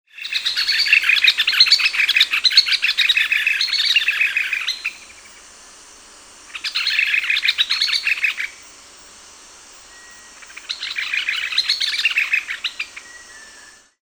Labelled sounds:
Yellow-billed Nunbird (Monasa flavirostris)
- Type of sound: song
- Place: Yasuní Research Station, Parque Nacional Yasuní, Orellana, Ecuador
- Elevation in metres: 280
- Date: 2011-01-09 7:40